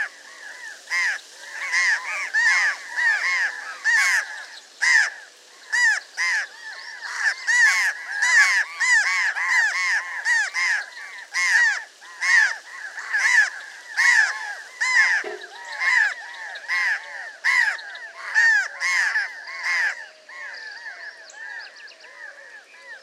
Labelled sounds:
Sinaloa Crow (Corvus sinaloae)
- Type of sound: call